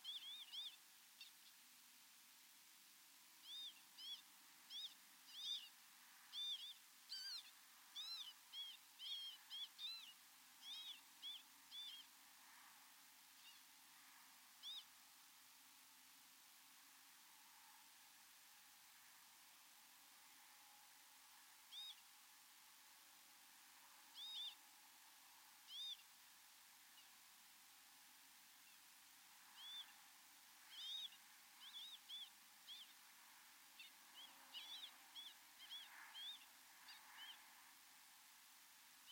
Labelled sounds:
Northern Lapwing (Vanellus vanellus)
- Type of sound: alarm call